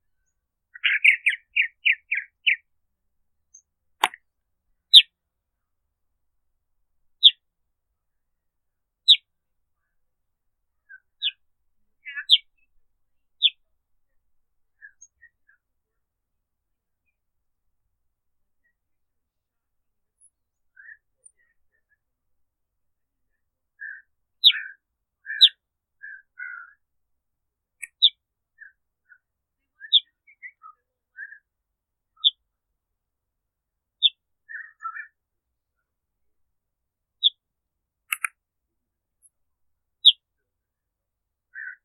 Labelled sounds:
Purple Martin (Progne subis)
- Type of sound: call
- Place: Mad River Fish Hatchery, Blue Lake, Humboldt County, California, United States
- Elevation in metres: 30
- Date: 2019-05-12 10:00